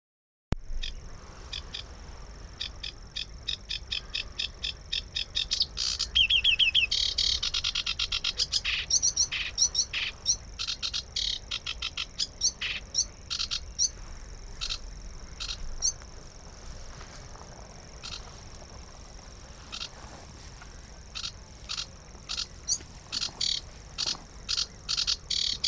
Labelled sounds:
Sedge Warbler (Acrocephalus schoenobaenus)
- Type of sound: song
- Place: Gmina Wiśniewo (near Kowalewo), Mława County, Masovian Voivodeship, Poland
- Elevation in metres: 110
- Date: 2018-05-27 23:00